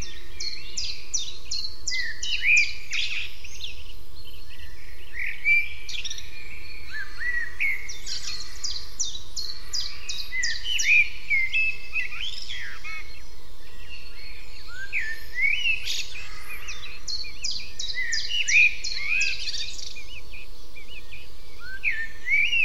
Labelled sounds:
Common Blackbird (Turdus merula)